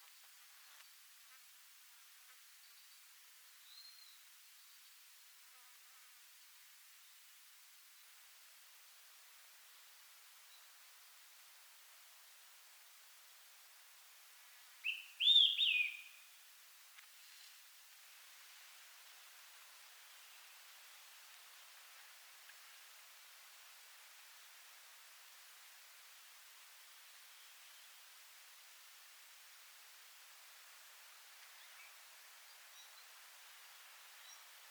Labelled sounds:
Olive-sided Flycatcher (Contopus cooperi)
- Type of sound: song